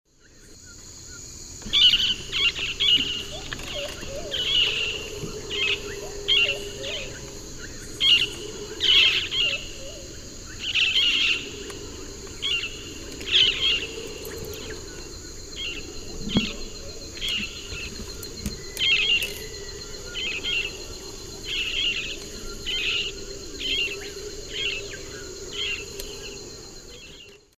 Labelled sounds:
Scarlet-shouldered Parrotlet (Touit huetii)
- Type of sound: flight call
- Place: Orellana: Laguna Añangu ('Napo Wildlife Center'), s-bank Río Napo, Ecuador
- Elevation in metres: 235
- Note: Moore et al. 2013: Bird Sounds of Ecuador DVD Group of 30